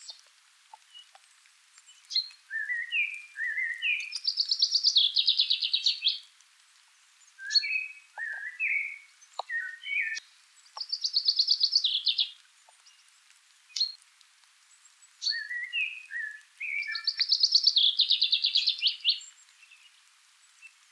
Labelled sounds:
Common Chaffinch (Fringilla coelebs)